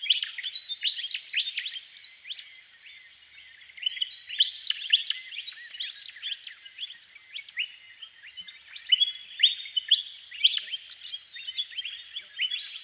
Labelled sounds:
Willie Wagtail (Rhipidura leucophrys)
- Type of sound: song